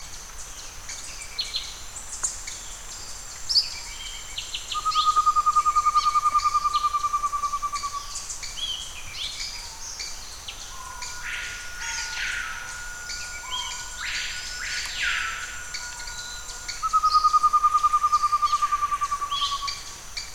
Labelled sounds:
Amazonian Pygmy Owl (Glaucidium hardyi)
- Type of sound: song
- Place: Carajás, Aguas Claras area, Pará, Brazil
- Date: 2005-01-20 13:00
- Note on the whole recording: ID certainty 100%. (Archiv. tape 356 side B track 28 seq. A)